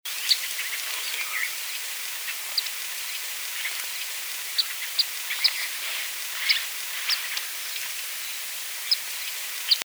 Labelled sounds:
White-bellied Minivet (Pericrocotus erythropygius)
- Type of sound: call
- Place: North of Siyana, Rajasthan, India
- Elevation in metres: 280
- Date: 2014-01-17 16:55
- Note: Calls from a bird in a flock of five - both sexes present. Probably more than one bird calling on this cut. In an area of natural Acacia. Same group as in XC165839